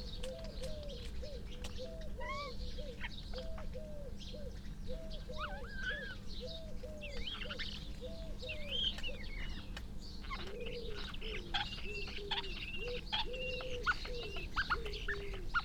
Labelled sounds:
Common Starling (Sturnus vulgaris)